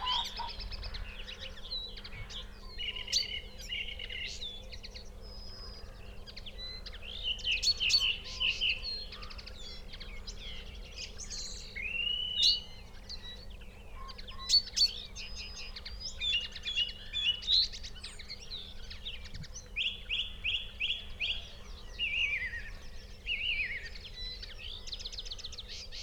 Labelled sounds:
Song Thrush (Turdus philomelos)
- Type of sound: song